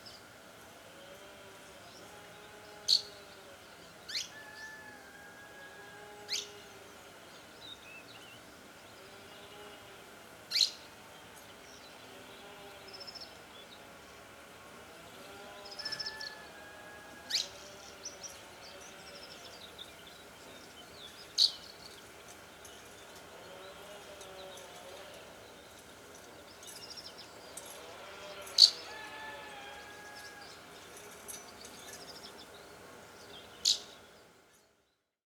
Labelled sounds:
Eurasian Crag Martin (Ptyonoprogne rupestris)
- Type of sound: call